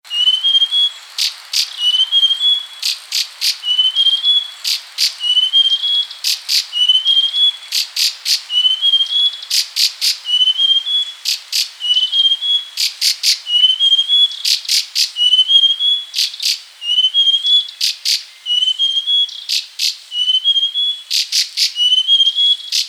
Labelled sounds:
Large Niltava (Niltava grandis)
- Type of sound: song
- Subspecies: grandis
- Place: Doi Inthanon National Park, KM 37.5, Thailand
- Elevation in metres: 1700
- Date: 2012-03-26